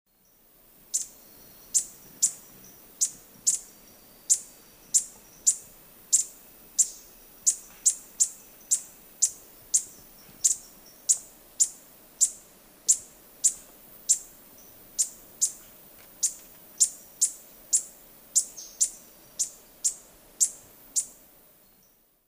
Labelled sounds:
Violet-tailed Sylph (Aglaiocercus coelestis)
- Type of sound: song
- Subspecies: coelestis
- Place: Esmeraldas: San Vicente Alto, Cordillera de Lachas, Cotacachi-Cayapas Ecological Reserve, Ecuador
- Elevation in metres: 1700